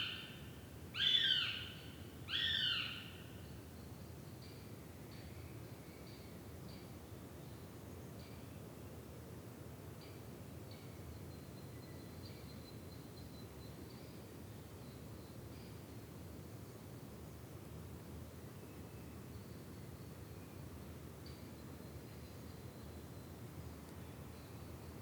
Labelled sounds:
Northern Goshawk (Accipiter gentilis)